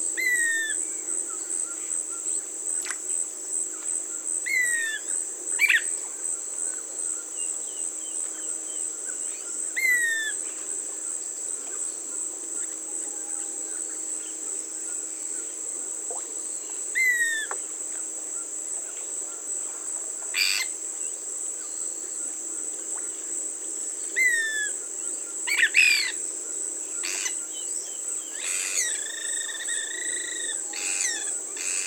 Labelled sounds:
Swainson's Flycatcher (Myiarchus swainsoni)
- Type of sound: crepuscular song